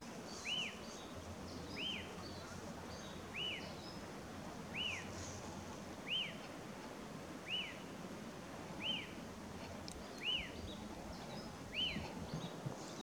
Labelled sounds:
Chilean Elaenia (Elaenia chilensis)
- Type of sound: song
- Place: Cerro Perito Moreno, Lago Argentino, Santa Cruz, Argentina
- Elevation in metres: 220
- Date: 2018-02-07 12:30